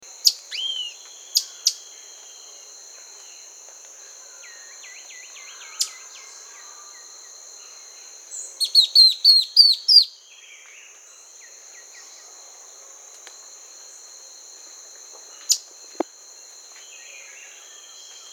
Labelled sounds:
Black-throated Antbird (Myrmophylax atrothorax)
- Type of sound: call, song
- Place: Rio Caura south of Maripa, Bolivar, Venezuela
- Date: 2007-01-06 08:15